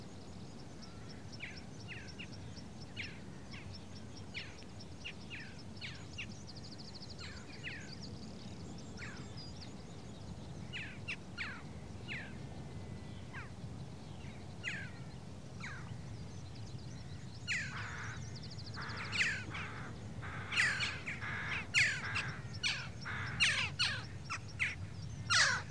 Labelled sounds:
Western Jackdaw (Coloeus monedula)
- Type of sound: flight call
- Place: Ballyvoge, Cork, County Cork, Ireland
- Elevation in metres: 50
- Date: 2022-06-22 07:30